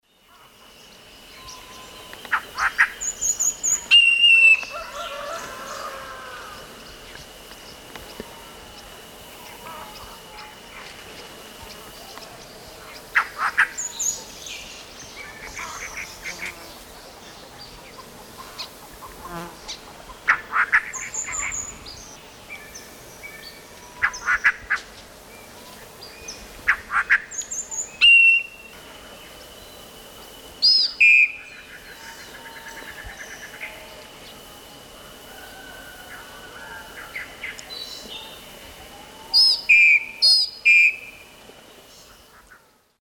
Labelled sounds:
Long-tailed Mockingbird (Mimus longicaudatus)
- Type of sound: call, song, calls
- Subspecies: albogriseus
- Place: Loja: SW of Zapotillo, Ecuador
- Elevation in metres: 150